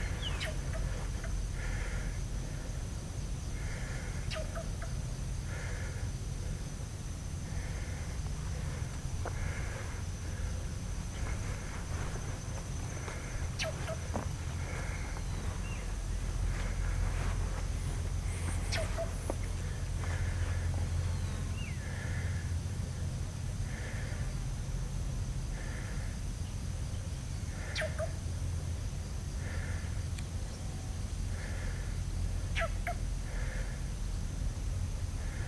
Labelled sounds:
Philippine Coucal (Centropus viridis)